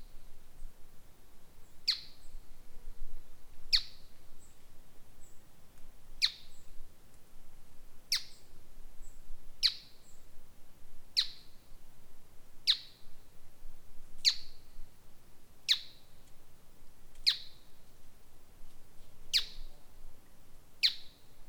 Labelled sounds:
Ash-colored Tapaculo (Myornis senilis)